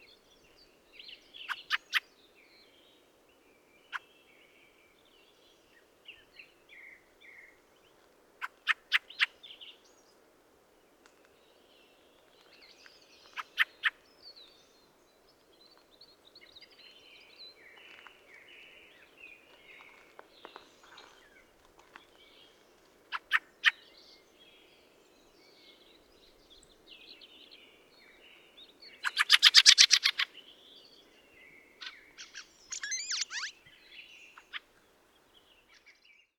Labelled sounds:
Fieldfare (Turdus pilaris)